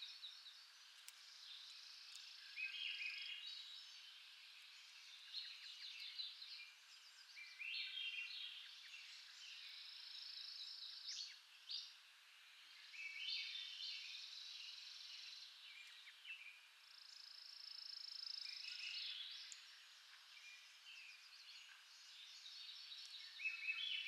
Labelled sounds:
Slate-colored Fox Sparrow (Passerella schistacea)
- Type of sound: song